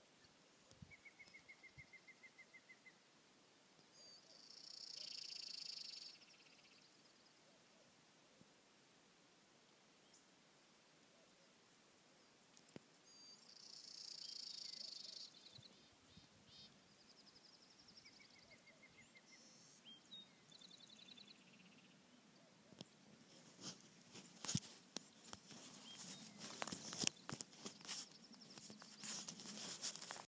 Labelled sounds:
Bewick's Wren (Thryomanes bewickii)
- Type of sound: song